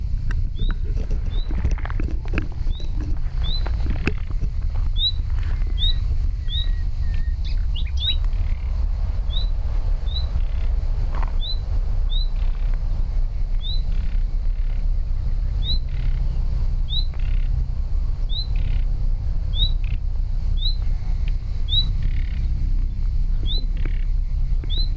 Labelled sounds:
Common Nightingale (Luscinia megarhynchos)
- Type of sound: alarm call, call
- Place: Mas d'Agon, Camargue, France
- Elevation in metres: 0
- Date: 2023-07-08 10:00